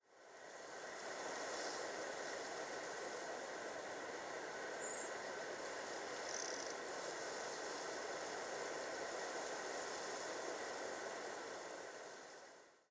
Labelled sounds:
Mistle Thrush (Turdus viscivorus)
- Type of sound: nocturnal flight call
- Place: Landsort, Nynäshamn Municipality, Stockholms län, Sweden
- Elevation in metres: 10
- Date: 2021-11-02 23:30